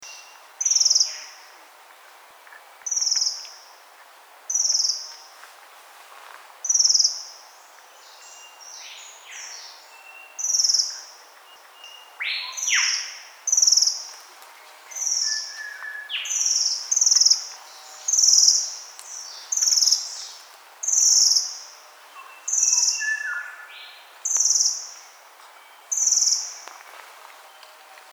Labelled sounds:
Mountain Peltops (Peltops montanus)
- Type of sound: song
- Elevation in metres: 2700
- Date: 2013-07-24 12:34
- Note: A pair in the top of the canopy, including the bird on XC204028